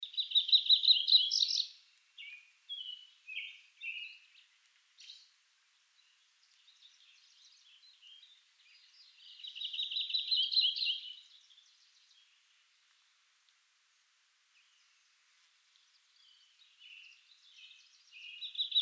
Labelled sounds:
Audubon's Warbler (Setophaga auduboni)
- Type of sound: song
- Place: Crest Trail, Chiricahua Mountains, United States
- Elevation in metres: 2600
- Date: 2015-05-20 07:24
- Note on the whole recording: singing from the canopy of conifers; Individual No 2 recorded today